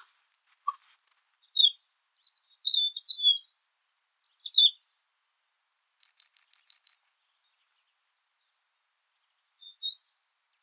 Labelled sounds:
European Robin (Erithacus rubecula)
- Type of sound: song